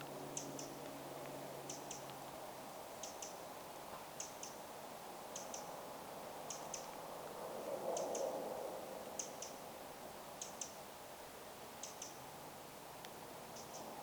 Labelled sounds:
Pacific Wren (Troglodytes pacificus)
- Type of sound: call
- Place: Cle Elum, Kittitas County, Washington, United States
- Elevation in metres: 800
- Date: 2017-12-09 11:30
- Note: Pacific Wren calling from a brushy area in otherwise open Ponderosa Pine forest. Recording was high-pass filtered at 1000 Hz with 6db roll-off to reduce distance highway noise